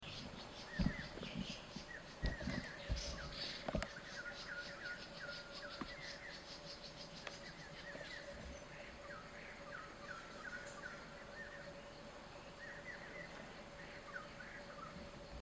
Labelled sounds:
White-crested Laughingthrush (Garrulax leucolophus)
- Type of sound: call
- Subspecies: diardi
- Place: Bach Ma National Park, Vietnam
- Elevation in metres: 1000
- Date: 2016-01-14 15:00
- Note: Several birds calling from undergrowth